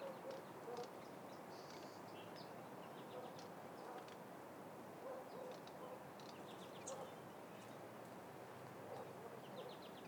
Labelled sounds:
Wrentit (Chamaea fasciata)
- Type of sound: song